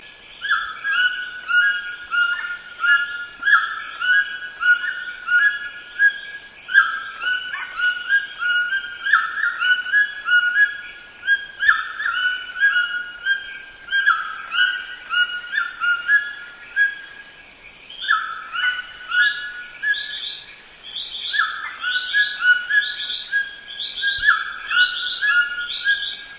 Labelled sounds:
White-throated Toucan (Ramphastos tucanus)
- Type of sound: song
- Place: Kourou, piste de la Montagne Plomb, French Guiana
- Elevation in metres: 10
- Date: 2019-04-30 17:30
- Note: Duo